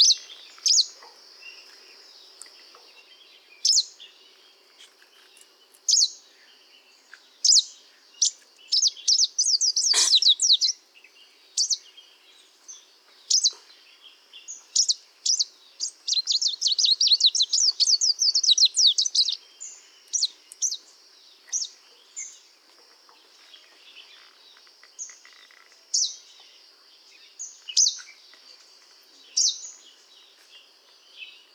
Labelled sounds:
Greenish Warbler (Phylloscopus trochiloides)